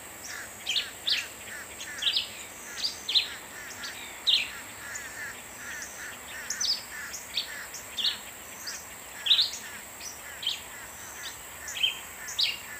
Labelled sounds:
Yellow-green Vireo (Vireo flavoviridis)
- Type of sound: song